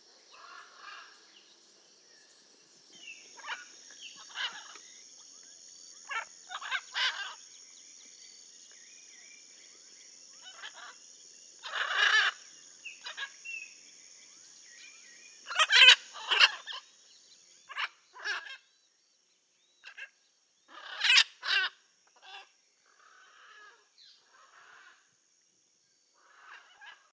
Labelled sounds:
Blue-and-yellow Macaw (Ara ararauna)
- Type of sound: call